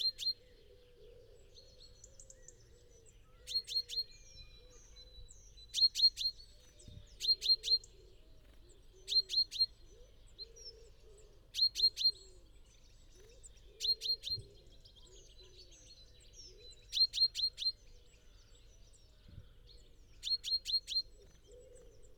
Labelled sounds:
Great Tit (Parus major)
- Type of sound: call